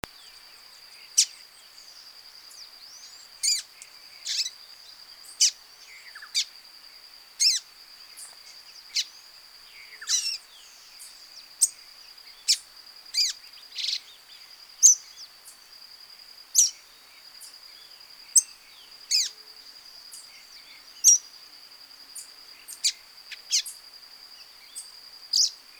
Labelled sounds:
Plumbeous Seedeater (Sporophila plumbea)
- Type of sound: call
- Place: Chapada Diamantina. Lençóis/Capão trail, Brazil
- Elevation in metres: 1000
- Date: 2001-11-24 06:48
- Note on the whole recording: In campo rupestre, high up on the serra